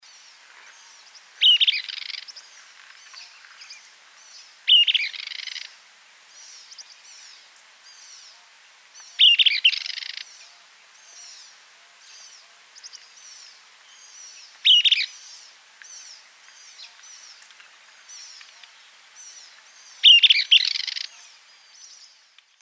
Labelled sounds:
Lesser Wagtail-Tyrant (Stigmatura napensis)
- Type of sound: song
- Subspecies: bahiae
- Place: Lagoa Grande, Pernambuco State, Brazil
- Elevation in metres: 370
- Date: 2001-11-16 15:57
- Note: Degraded caatinga. Natural song of a bird low down in open caatinga with scattered bushes and small trees